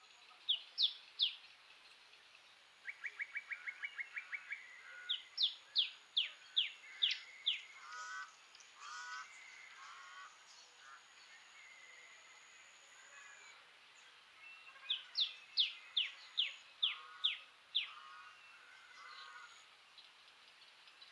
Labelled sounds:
Splendid Sunbird (Cinnyris coccinigastrus)
- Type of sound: song
- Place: Parc forestier de Hann, Dakar, Senegal
- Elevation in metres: 10
- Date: 2016-06-18 10:00